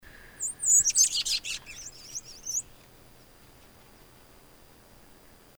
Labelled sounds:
Abert's Towhee (Melozone aberti)
- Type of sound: duet, interaction duet
- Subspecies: aberti
- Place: United States San Simon Cienega, Cochise County, Arizona, United States
- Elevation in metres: 1100
- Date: 2012-03-30 07:56